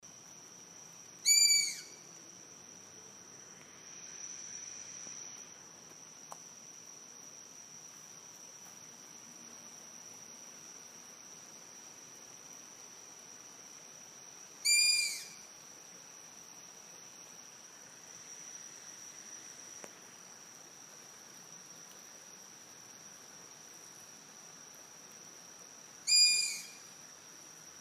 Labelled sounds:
Striped Owl (Asio clamator)
- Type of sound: llamado
- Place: Heredia, Heredia, Heredia Province, Costa Rica
- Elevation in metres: 1100
- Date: 2014-03-11 18:30
- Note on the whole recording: Grabado con Iphone 4s. Frente al Iret, UNA